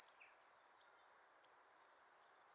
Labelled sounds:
Zitting Cisticola (Cisticola juncidis)
- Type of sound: song
- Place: Arrondissement d’Ath (near Bernissart), Hainaut, Wallonia, Belgium
- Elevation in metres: 20
- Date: 2022-03-04 10:00